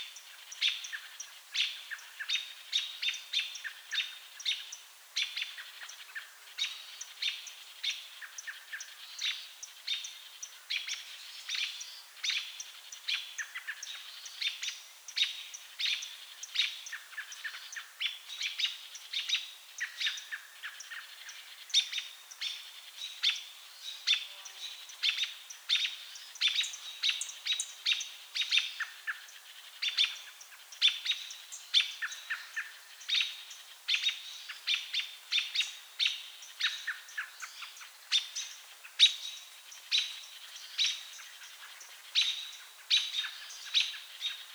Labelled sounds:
American Robin (Turdus migratorius)
- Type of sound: alarm call